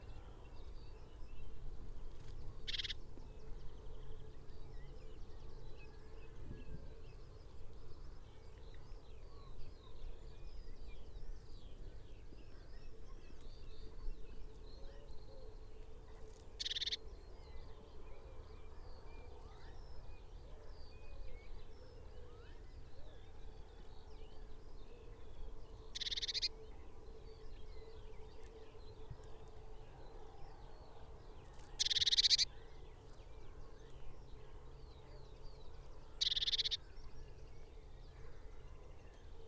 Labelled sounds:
Great Tit (Parus major)
- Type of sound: call, flight call
- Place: Ryedale District (near West Heslerton), North Yorkshire, England, United Kingdom
- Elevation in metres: 170
- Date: 2017-04-09 07:33
- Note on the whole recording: Great tit calls ... not filtered ... parabolic ... background noise ... pair of birds foraging